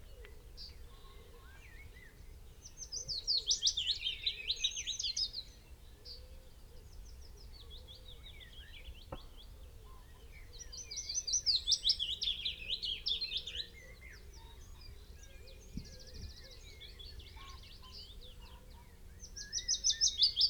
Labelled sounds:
Willow Warbler (Phylloscopus trochilus)
- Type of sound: song
- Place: Ryedale District (near West Lutton), North Yorkshire, England, United Kingdom
- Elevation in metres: 100
- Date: 2018-04-20 06:01